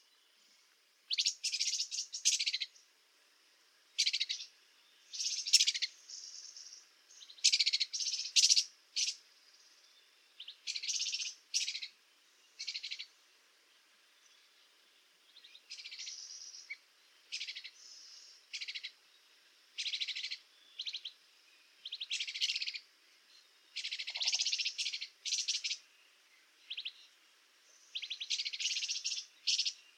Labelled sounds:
Huet's Fulvetta (Alcippe hueti)
- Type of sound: song
- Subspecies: hueti
- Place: Wu Yuan area, Shang Rao Shi, Jiang Xi Sheng, China
- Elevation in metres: 80
- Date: 2005-04-24 07:00
- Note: Evergreen broadleaf secondary forest with dense understorey. Normalised, 8dB NR, 12dB HP 1kHz